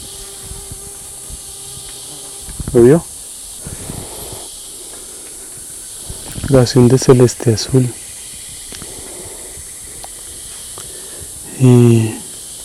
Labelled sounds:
Long-billed Hermit (Phaethornis longirostris)
- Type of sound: song